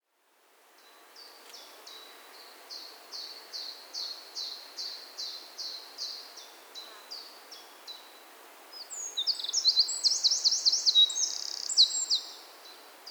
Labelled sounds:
Eurasian Wren (Troglodytes troglodytes)
- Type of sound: song
- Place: Gemeinde Düns (near Düns), Feldkirch, Vorarlberg, Austria
- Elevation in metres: 650
- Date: 2021-07-10 10:40